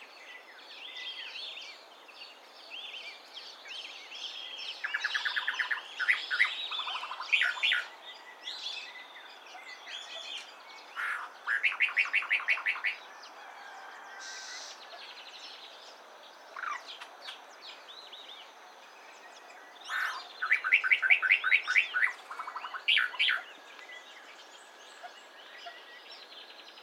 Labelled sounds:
Lesser Swamp Warbler (Acrocephalus gracilirostris)
- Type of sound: song